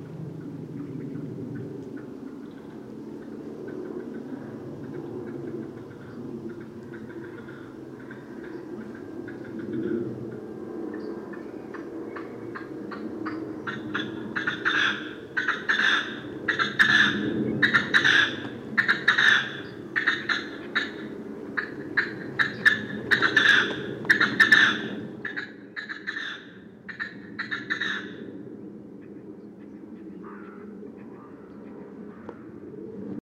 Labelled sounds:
Red-legged Partridge (Alectoris rufa)
- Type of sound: song